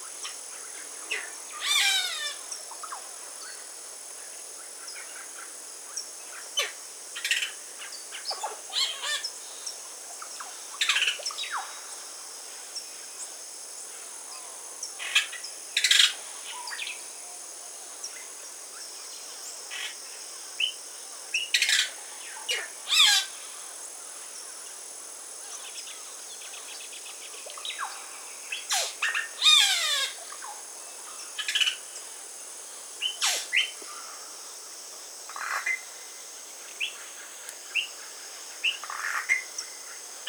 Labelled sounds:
Yellow-rumped Cacique (Cacicus cela)
- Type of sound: song